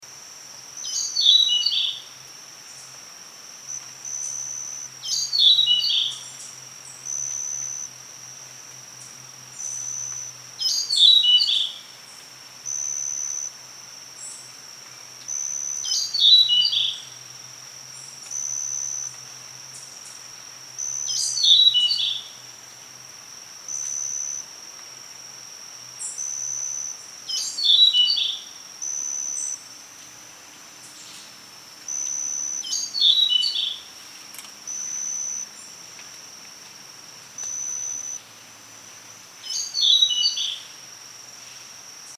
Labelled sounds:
Black-headed Nightingale-Thrush (Catharus mexicanus)
- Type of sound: song
- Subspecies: carrikeri
- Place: Braulio Carillo NP, San José, Costa Rica
- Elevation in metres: 480
- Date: 2019-01-30